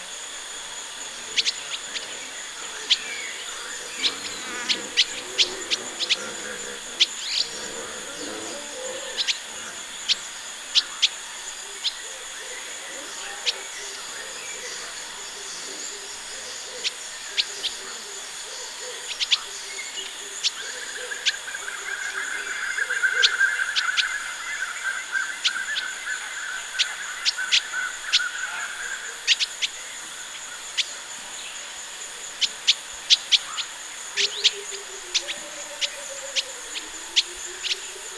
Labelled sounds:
Wire-tailed Swallow (Hirundo smithii)